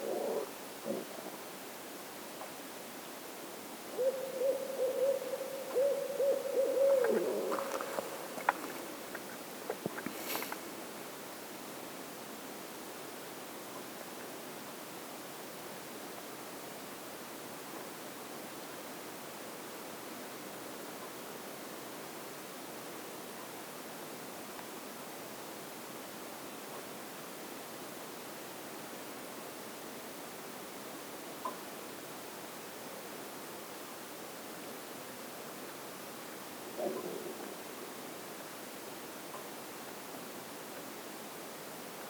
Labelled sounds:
Barred Owl (Strix varia)
- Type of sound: song
- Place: Martinvale Road, Marsh South Of Peakes Road, Cardigan, Prince Edward Island, Canada
- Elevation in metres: 20
- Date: 2022-02-27 05:24
- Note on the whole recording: Normalized to -3.0 dB with Audacity rather faint call. Only calls twice, at 0:04 am, and 2:12 otherwise quiet